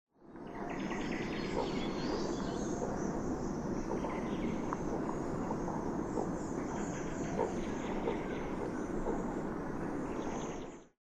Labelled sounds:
Red-capped Coua (Coua ruficeps)
- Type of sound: call
- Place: Ifaty spiny forest, Toliara, Madagascar
- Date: 2012-10-17 09:00